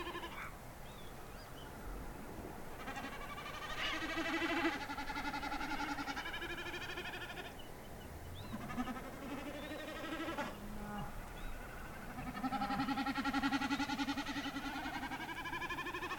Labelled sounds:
Common Snipe (Gallinago gallinago)